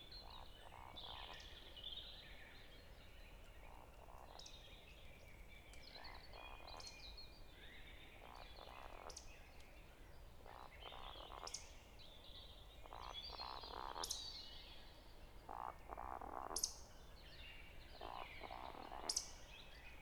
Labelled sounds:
Eurasian Woodcock (Scolopax rusticola)
- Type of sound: song